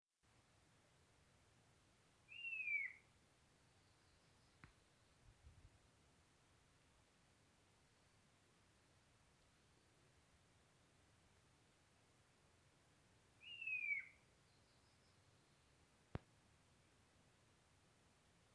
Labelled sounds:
Ocellated Tapaculo (Acropternis orthonyx)
- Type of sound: song
- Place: Boquerón de la Línea, Límite Quindío - Tolima, Colombia
- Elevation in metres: 3500
- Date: 2019-09-04 06:30